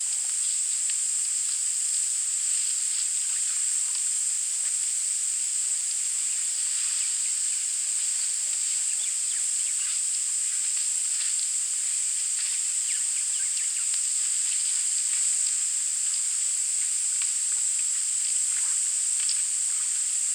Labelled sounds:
Cinderella Waxbill (Glaucestrilda thomensis)
- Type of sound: call
- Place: Kunene Region, Namibia
- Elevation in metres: 750
- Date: 2018-11-05 12:00
- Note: Very quiet contact calls given between 3-4 birds whilst feeding in scrub by a river. Unfortunately they have only just been picked up by the mic. against all the background noise